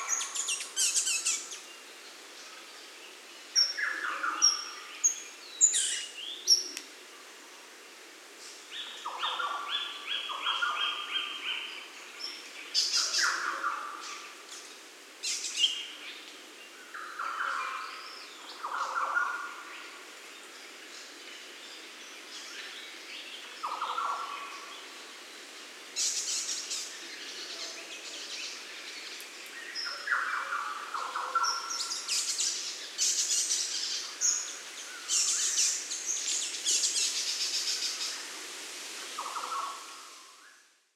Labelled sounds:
White-faced Robin (Tregellasia leucops)
- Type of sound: call